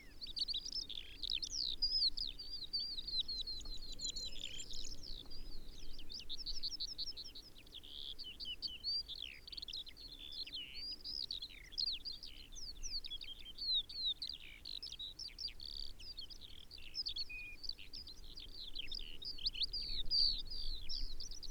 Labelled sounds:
Eurasian Skylark (Alauda arvensis)
- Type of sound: song